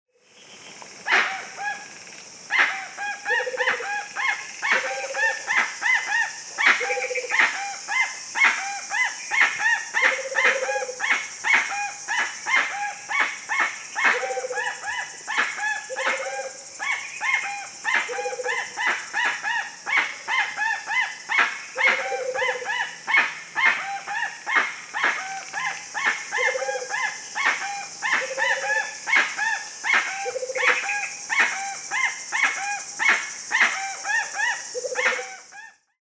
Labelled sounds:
Dusky-legged Guan (Penelope obscura)
- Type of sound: alarm call
- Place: RPPN Fazenda Renópolis, Santo Antônio do Pinhal, São Paulo, Brazil
- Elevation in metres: 1400
- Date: 2016-12-10 19:30